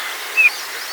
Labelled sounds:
Eurasian Bullfinch (Pyrrhula pyrrhula)
- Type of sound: call
- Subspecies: rossikowi
- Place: Stepantsminda, Mtskheta-Mtianeti, Georgia
- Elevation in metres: 1900
- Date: 2019-06-04 09:00
- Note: single call, found on another recording, but a male bullfinch seen at this location roughly at the same time